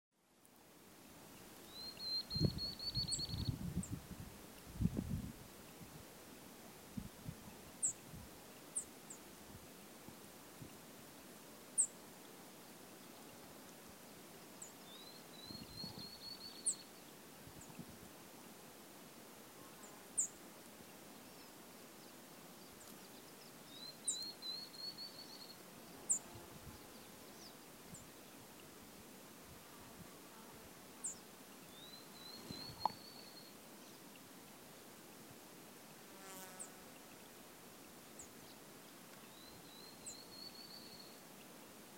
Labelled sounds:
Mouse-colored Thistletail (Asthenes griseomurina)
- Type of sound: song
- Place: Lagunas de Manú, Saraguro, Loja, Ecuador
- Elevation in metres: 3400
- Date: 2013-11-06 09:00